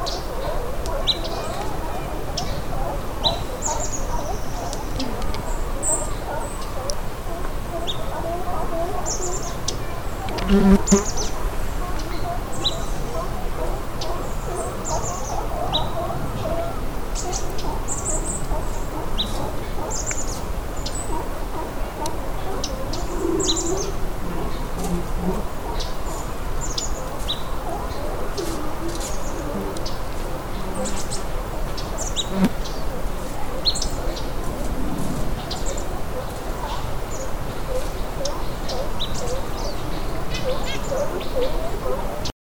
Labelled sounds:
Hammond's Flycatcher (Empidonax hammondii)
- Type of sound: call